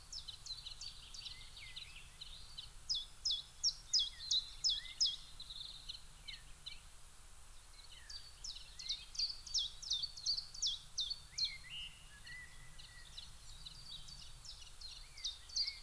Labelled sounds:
Common Chiffchaff (Phylloscopus collybita)
- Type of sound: song